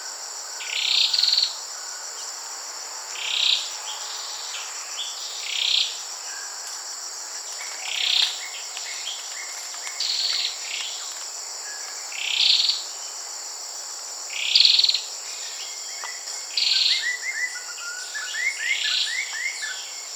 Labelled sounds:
Dark-necked Tailorbird (Orthotomus atrogularis)
- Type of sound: song